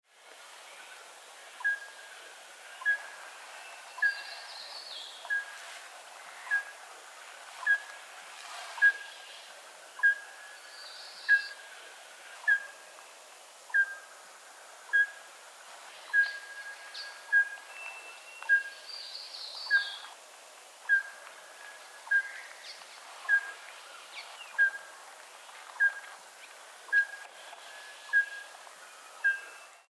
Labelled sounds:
Chestnut Wattle-eye (Platysteira castanea)
- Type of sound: song
- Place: Budongo Forest, Uganda
- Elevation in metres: 1100
- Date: 2015-03-13 08:18
- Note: One of the individuals featured in XC290226. Habitat: secondary evergreen forest